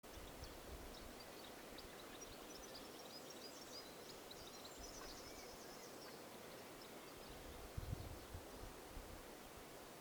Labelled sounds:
European Goldfinch (Carduelis carduelis)
- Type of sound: song
- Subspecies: niediecki
- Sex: male
- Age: adult
- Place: Korkuteli, Antalya, Turkey
- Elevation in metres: 1900
- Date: 2023-05-09 10:00